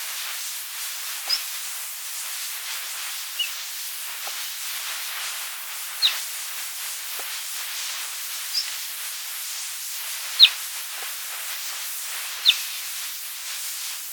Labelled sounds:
Ortolan Bunting (Emberiza hortulana)
- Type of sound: call